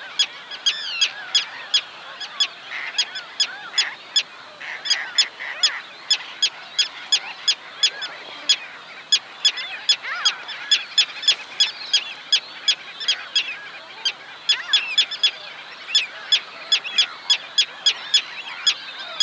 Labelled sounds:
Common Tern (Sterna hirundo)